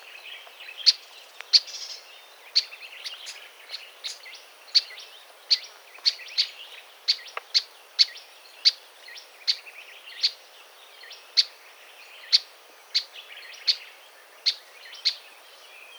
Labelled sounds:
Compact Weaver (Ploceus superciliosus)
- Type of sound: call
- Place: Sinchã Cherno, Buba, Quinara, Guinea-Bissau
- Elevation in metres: 30
- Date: 2023-06-11 09:00
- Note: Editing: High-pass filter. See list in eBird